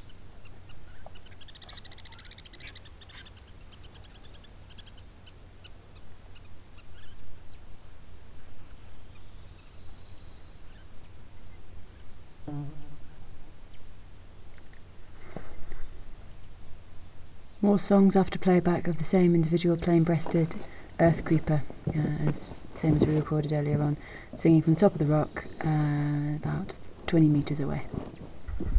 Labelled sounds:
Buff-breasted Earthcreeper (Upucerthia validirostris)
- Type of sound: song